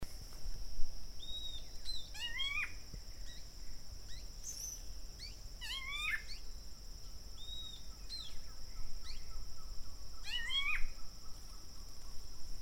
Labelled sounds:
Spectacled Thrush (Turdus nudigenis)
- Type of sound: call
- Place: La Candelaria, vereda El Guira (Tauramena, Casanare), Colombia
- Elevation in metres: 190
- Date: 2015-05-05 07:40